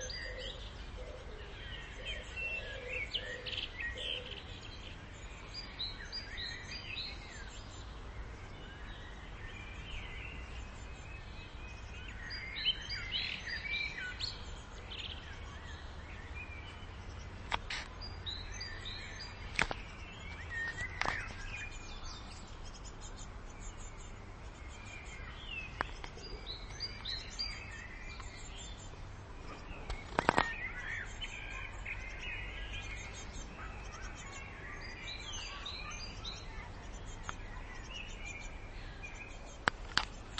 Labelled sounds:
Great Tit (Parus major)
- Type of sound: song